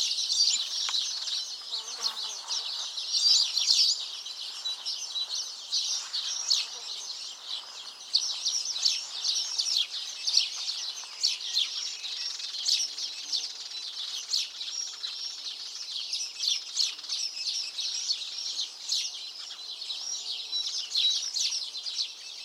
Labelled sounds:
Spanish Sparrow (Passer hispaniolensis)